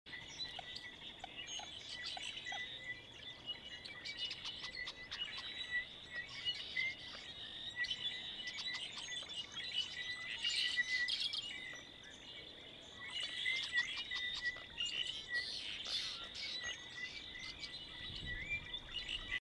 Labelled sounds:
Red-winged Blackbird (Agelaius phoeniceus)
- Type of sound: call
- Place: Veteran's Oasis Park, Maricopa County, Arizona, United States
- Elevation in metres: 380
- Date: 2014-05-13 19:26